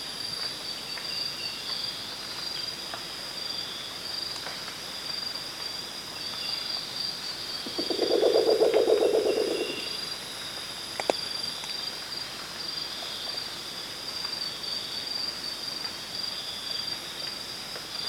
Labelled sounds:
Band-bellied Owl (Pulsatrix melanota)
- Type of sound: song